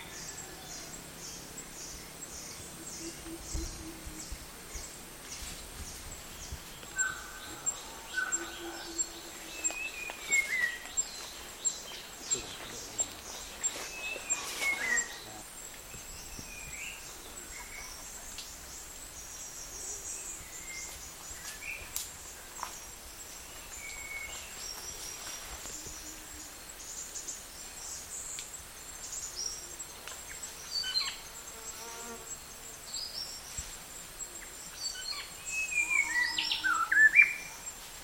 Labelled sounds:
White-vented Shama (Copsychus niger)